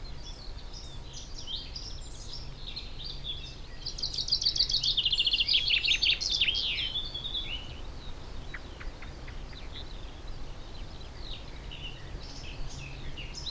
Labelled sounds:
Common Chaffinch (Fringilla coelebs)
- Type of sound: song